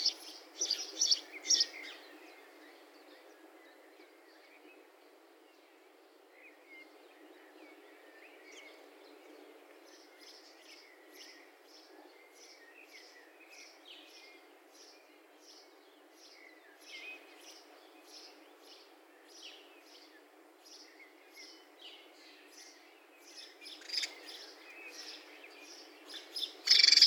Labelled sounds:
House Sparrow (Passer domesticus)